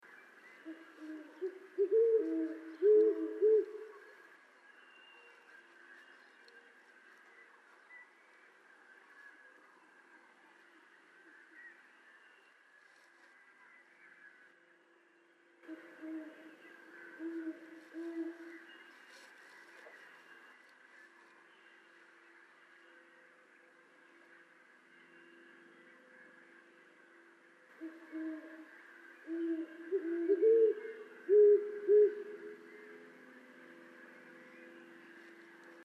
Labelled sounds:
Great Horned Owl (Bubo virginianus)
- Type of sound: song
- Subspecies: pallescens
- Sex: female, male
- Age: adult
- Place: Whitewater Draw WA, near McNeal, Cochise Co, Arizona, United States
- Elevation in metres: 1200
- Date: 2020-03-22 17:55
- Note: nesting pair under metal barn roof